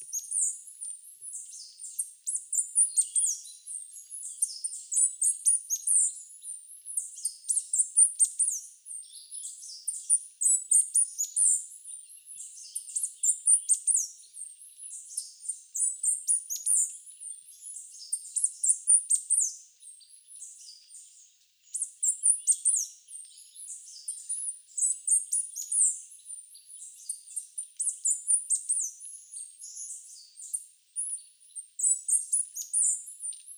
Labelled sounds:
Chestnut-capped Brushfinch (Arremon brunneinucha)
- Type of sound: song
- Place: San Pablo Etla, San Pablo Etla, Oaxaca, Mexico
- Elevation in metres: 2300
- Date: 2023-07-01 06:34